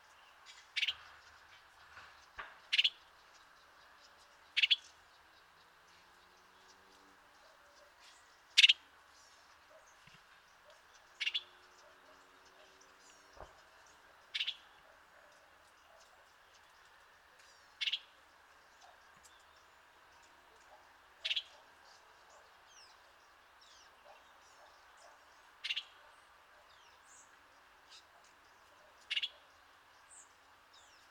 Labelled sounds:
Western Tanager (Piranga ludoviciana)
- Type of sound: call